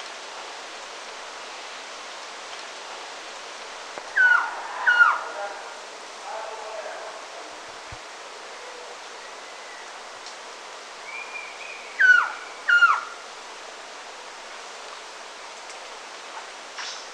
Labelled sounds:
Collared Trogon (Trogon collaris)
- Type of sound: song